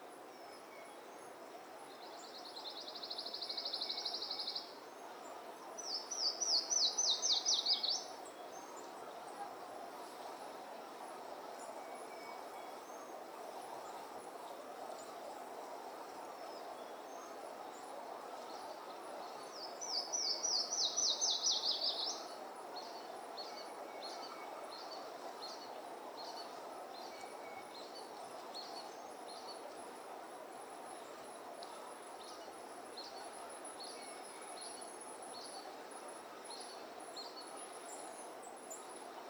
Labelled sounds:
Yellow-throated Warbler (Setophaga dominica)
- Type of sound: song